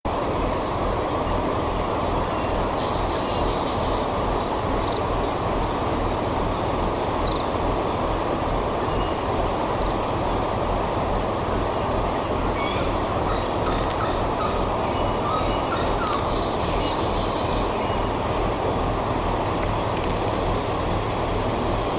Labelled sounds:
Mountain Peltops (Peltops montanus)
- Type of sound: call
- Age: adult
- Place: Ambua Lodge, Southern Highlands, Papua New Guinea
- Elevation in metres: 2100
- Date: 2016-06-16 07:00